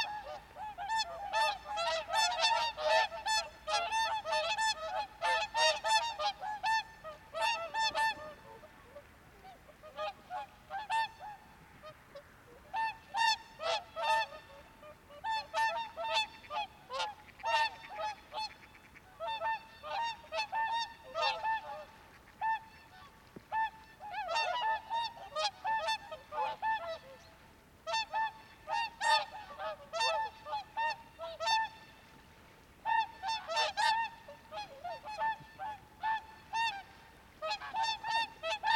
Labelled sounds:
Whooper Swan (Cygnus cygnus)
- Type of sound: call